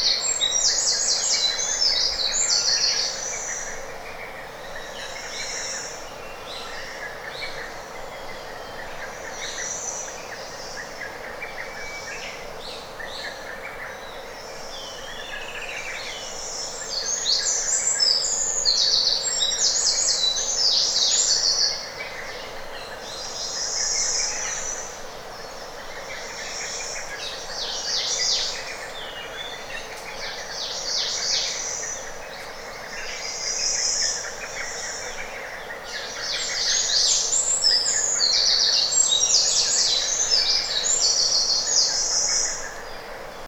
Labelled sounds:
Eurasian Wren (Troglodytes troglodytes)
- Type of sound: song